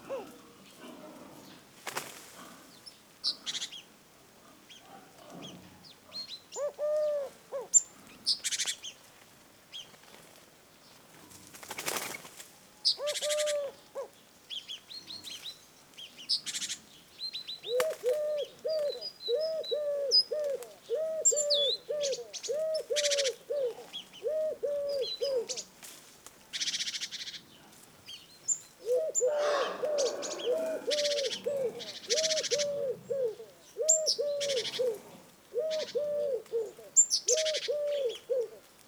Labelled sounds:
Eurasian Collared Dove (Streptopelia decaocto)